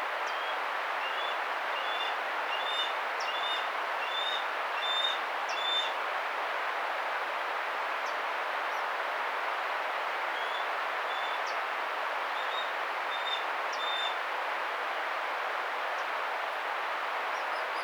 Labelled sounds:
Harris's Hawk (Parabuteo unicinctus)